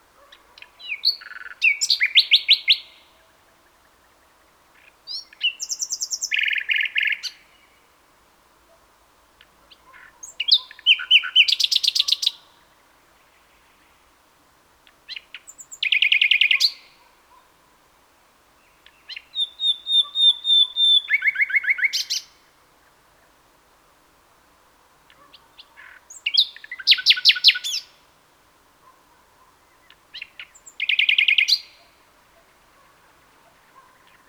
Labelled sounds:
Common Nightingale (Luscinia megarhynchos)
- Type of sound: song